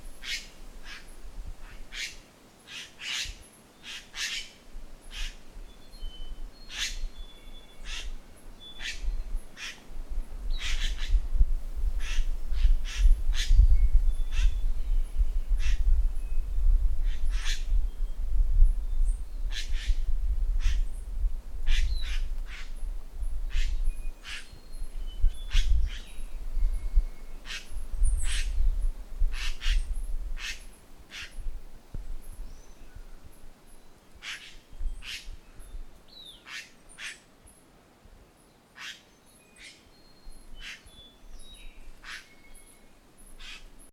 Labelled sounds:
Unicolored Jay (Aphelocoma unicolor)